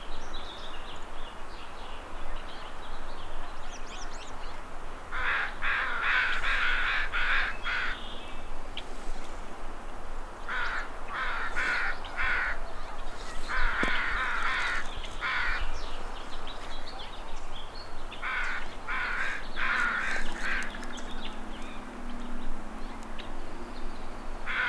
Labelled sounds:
American Crow (Corvus brachyrhynchos)
- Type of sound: Recorded on a Marantz PMD661 recorder using a Sennheiser ME66 microphone. playback-used:no